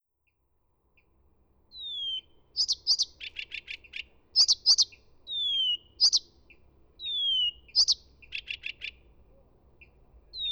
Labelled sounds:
Blyth's Reed Warbler (Acrocephalus dumetorum)
- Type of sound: song
- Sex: male
- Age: adult
- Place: Bergsgården, Falun Municipality, Dalarna County, Sweden
- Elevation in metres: 120
- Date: 2023-06-16 23:30
- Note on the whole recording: SNR 68dB (ISO/ITU) Recorded from ca 10m distance. The bird sitting in a reed near the shore of a lake